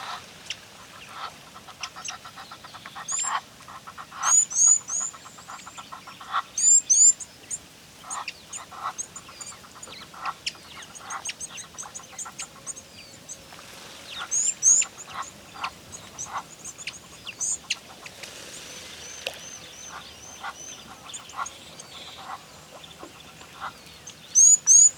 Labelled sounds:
Egyptian Goose (Alopochen aegyptiaca)
- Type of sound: call